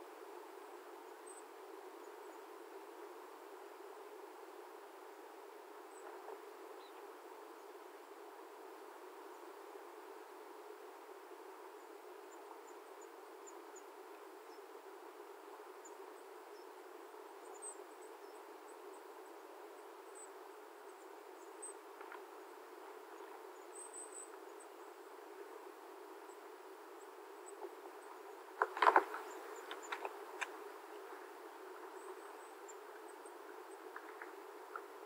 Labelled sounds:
Eurasian Blue Tit (Cyanistes caeruleus)
- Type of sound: call